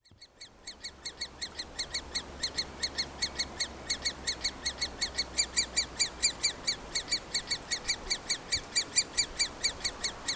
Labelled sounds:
Great Spotted Woodpecker (Dendrocopos major)
- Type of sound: begging call
- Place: Gmina Radków (near Radków), kłodzki, Województwo dolnośląskie, Poland
- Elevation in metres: 460
- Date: 2015-05-30 12:00